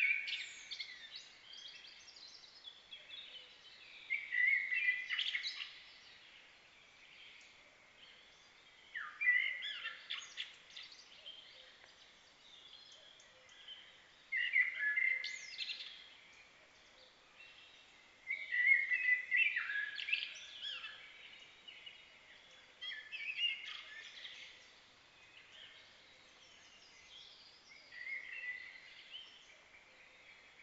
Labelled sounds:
Common Blackbird (Turdus merula)
- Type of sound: song